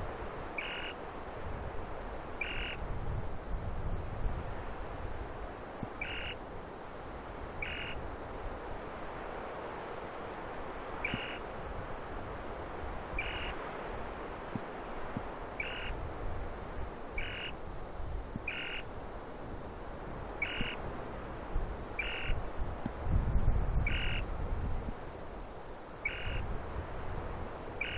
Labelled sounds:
Loggerhead Shrike (Lanius ludovicianus)
- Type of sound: call